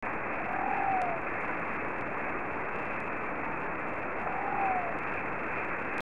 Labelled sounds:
Plumbeous Pigeon (Patagioenas plumbea)
- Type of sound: call
- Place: Santa Cruz - Manu (Madre de Dios), Peru
- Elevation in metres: 480
- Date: 2008-04-19 09:00